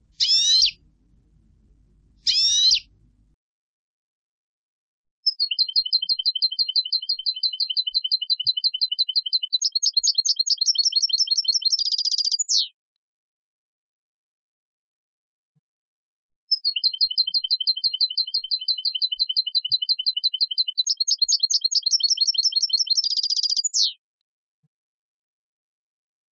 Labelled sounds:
European Goldfinch (Carduelis carduelis)
- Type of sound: song